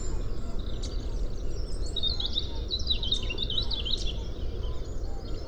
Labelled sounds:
Cetti's Warbler (Cettia cetti)
- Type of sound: song
- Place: Coddstown, Wexford, County Wexford, Ireland
- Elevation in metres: 0
- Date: 2023-03-18 08:00
- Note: Chuck call then bit of European Robin then cetti's song